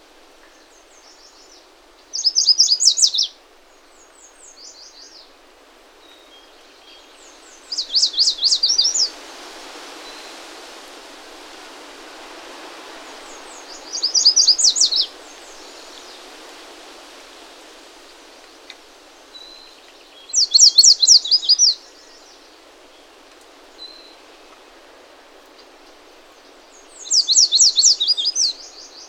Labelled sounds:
American Yellow Warbler (Setophaga aestiva)